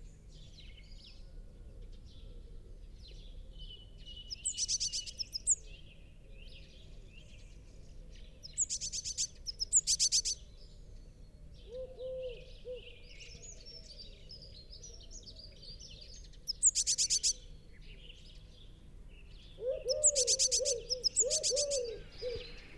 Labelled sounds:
Eurasian Blue Tit (Cyanistes caeruleus)